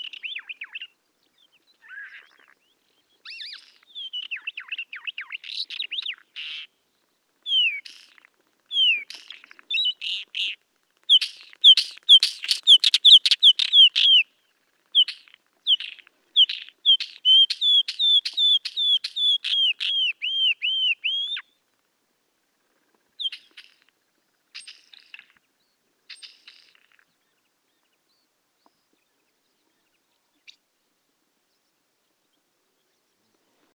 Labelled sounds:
Isabelline Wheatear (Oenanthe isabellina)